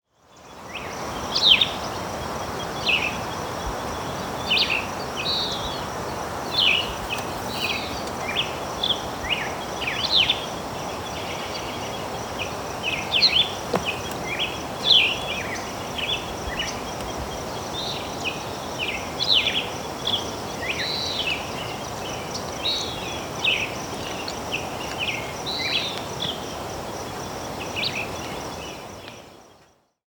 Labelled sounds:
Plumbeous Vireo (Vireo plumbeus)
- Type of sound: song
- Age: adult
- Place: Beulah Valley, Pueblo County, Colorado, United States
- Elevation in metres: 2000
- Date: 2022-05-19 13:47
- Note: Natural vocalization from mixed dry forest